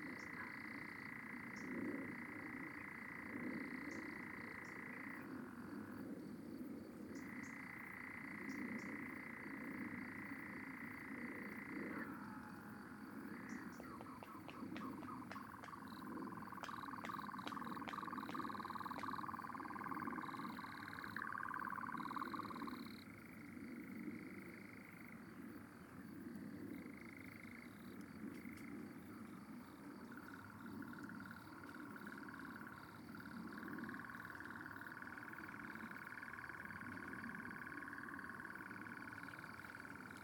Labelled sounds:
European Nightjar (Caprimulgus europaeus)